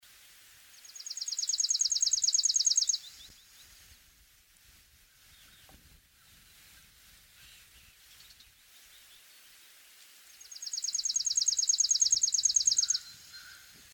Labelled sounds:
Chipping Sparrow (Spizella passerina)
- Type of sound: song
- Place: Stony Creek Metropark, Macomb County, Michigan, United States
- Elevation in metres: 240
- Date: 2016-04-19 11:00